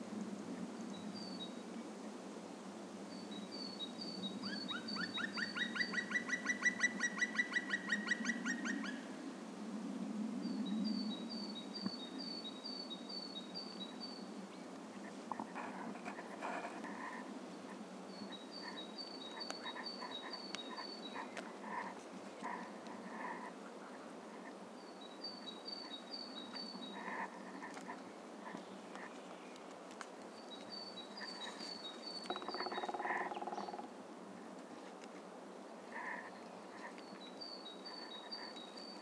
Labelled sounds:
Black Woodpecker (Dryocopus martius)